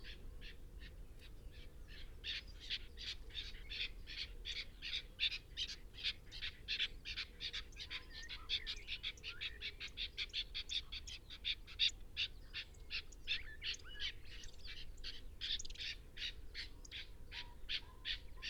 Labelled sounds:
Red-legged Partridge (Alectoris rufa)
- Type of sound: call
- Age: adult
- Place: Ryedale District (near West Lutton), North Yorkshire, England, United Kingdom
- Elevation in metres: 100
- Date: 2020-04-11 06:46
- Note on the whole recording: Red-legged partridge call ... dpa 4060s in parabolic to MixPre3 ... not filtered ... background noise